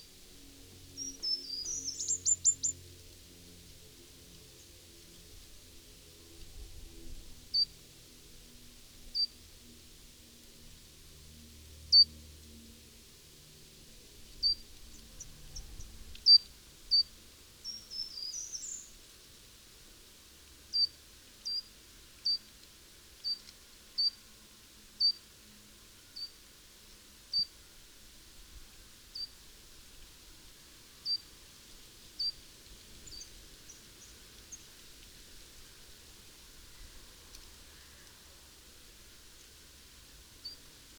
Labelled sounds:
Short-toed Treecreeper (Certhia brachydactyla)